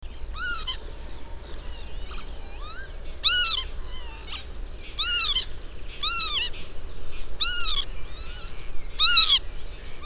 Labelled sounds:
Northern Lapwing (Vanellus vanellus)
- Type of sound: alarm call
- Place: Gmina Narew (near Istok), Hajnówka County, Podlaskie Voivodeship, Poland
- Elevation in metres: 130
- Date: 2007-06-03 21:00